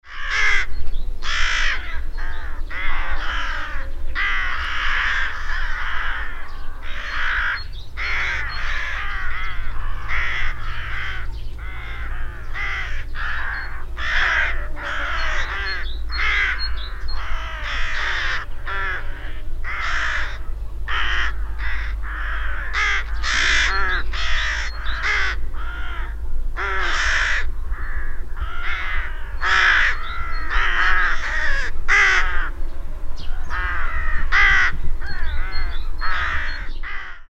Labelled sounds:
Rook (Corvus frugilegus)
- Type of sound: begging call
- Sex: female, male
- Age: juvenile
- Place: Tørring Mark, Ry, Skanderborg Municipality, Central Denmark Region, Denmark
- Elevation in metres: 90
- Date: 2008-07-16 10:00
- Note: Flock of Rook families on a horse-field. Much begging from the juveniles - sounds from adults are deepest and the most melodious